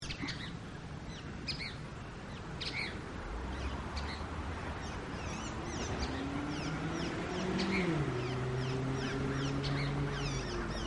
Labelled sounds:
Cassin's Kingbird (Tyrannus vociferans)
- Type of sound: begging call, call
- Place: Mission Viejo, Orange County, California, United States
- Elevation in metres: 150
- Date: 2017-09-09 12:00